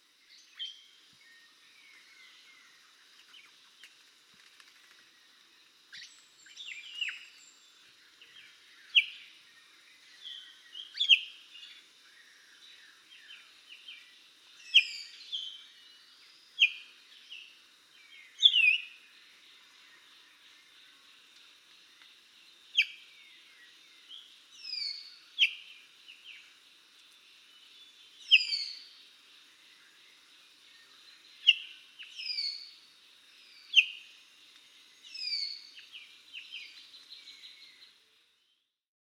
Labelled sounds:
Black-and-crimson Oriole (Oriolus cruentus)
- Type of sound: song
- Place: Telecom loop. Fraser's Hill (Bukit Fraser), Pahang, Malaysia
- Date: 2014-05-25 10:00